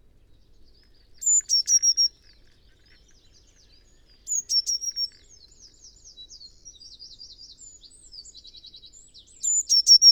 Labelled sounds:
Eurasian Blue Tit (Cyanistes caeruleus)
- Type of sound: call